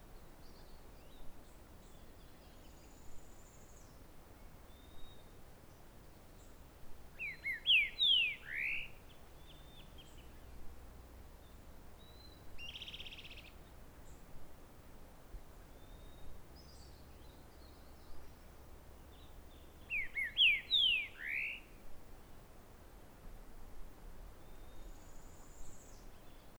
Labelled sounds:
Green-winged Saltator (Saltator similis)
- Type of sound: song